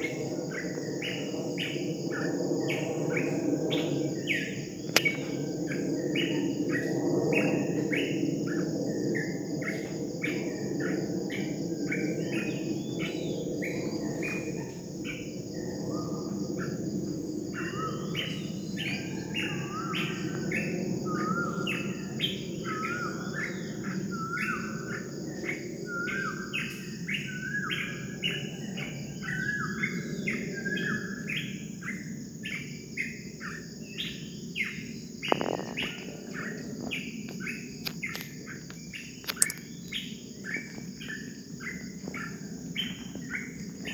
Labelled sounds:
Olive-winged Bulbul (Pycnonotus plumosus)
- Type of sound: song
- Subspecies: plumosus
- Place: Sri Pangnga Mangrove Forest, Thailand
- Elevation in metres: 20
- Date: 2024-03-09 06:30